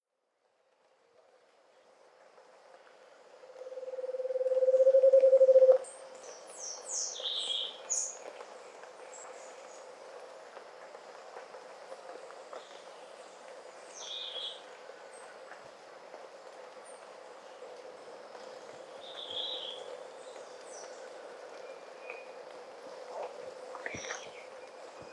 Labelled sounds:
Scaled Antpitta (Grallaria guatimalensis)
- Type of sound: song
- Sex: male
- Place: Hotel Tinamú Birding Nature Reserve, Colombia
- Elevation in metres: 1200
- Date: 2022-07-09 06:35
- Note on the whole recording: Rain made a lot of noise on the leafs.. Gave cut out the most loud sounds of raindrops but it also gives a certain atmosphere